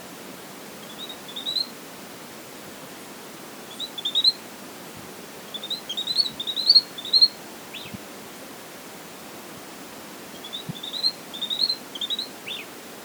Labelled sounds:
Mouse-colored Thistletail (Asthenes griseomurina)
- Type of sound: double-trill